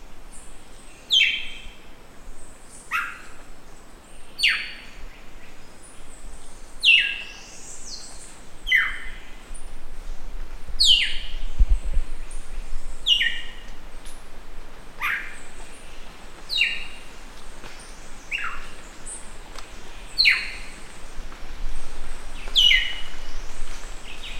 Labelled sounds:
Pearly-eyed Thrasher (Margarops fuscatus)
- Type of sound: song